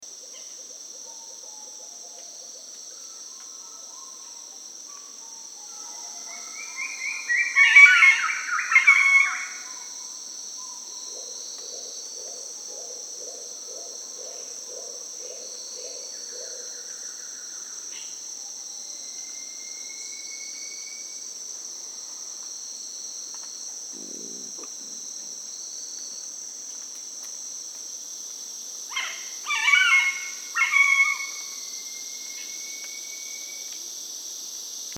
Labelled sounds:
Biak Scrubfowl (Megapodius geelvinkianus)
- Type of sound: song
- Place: Biak, Papua Barat (West Papua), Indonesia
- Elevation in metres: 120
- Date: 2013-07-16 09:18
- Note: the same bird as XC166881